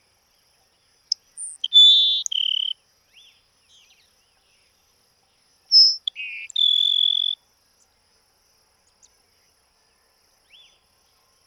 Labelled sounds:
Grassland Sparrow (Ammodramus humeralis)
- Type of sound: song